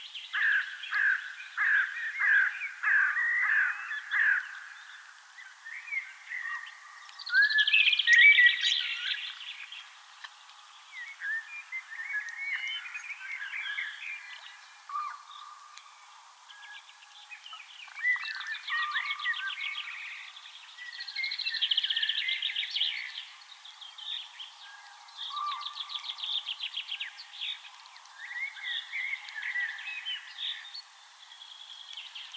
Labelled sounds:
Common Blackbird (Turdus merula)
- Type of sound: song